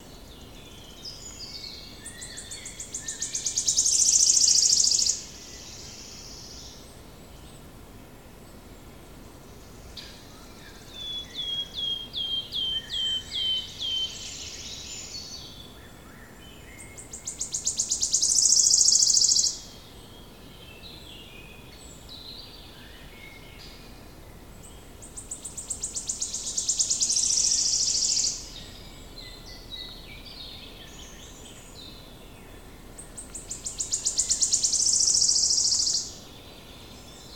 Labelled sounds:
Wood Warbler (Phylloscopus sibilatrix)
- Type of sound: song
- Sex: male
- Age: adult
- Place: Gmina Świdnica (near Witoszów Dolny), Powiat świdnicki, Dolnośląskie, Poland
- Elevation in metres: 420
- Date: 2021-05-28 12:00
- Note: Oak forest